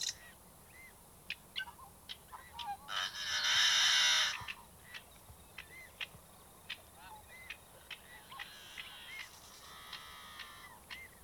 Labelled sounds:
Yellow-headed Blackbird (Xanthocephalus xanthocephalus)
- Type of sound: song